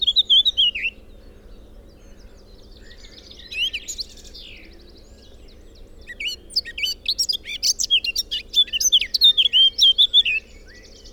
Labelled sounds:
Eurasian Blackcap (Sylvia atricapilla)
- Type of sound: song
- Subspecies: atricapilla
- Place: Ryedale District (near West Lutton), North Yorkshire, England, United Kingdom
- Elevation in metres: 100
- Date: 2018-05-05 06:32